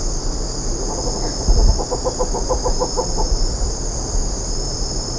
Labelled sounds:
Pacific Screech Owl (Megascops cooperi)
- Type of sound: song
- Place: Tarcol Lodge, Costa Rica
- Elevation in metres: 0
- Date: 1996-03-05 20:00